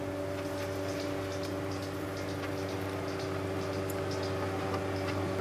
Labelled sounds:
Green Kingfisher (Chloroceryle americana)
- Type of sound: call
- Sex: male
- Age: adult
- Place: Condomínio Mansões do Araguaia - Nova Crixás, Goiás, Brazil
- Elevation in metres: 240
- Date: 2023-10-13 7:54
- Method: in the hand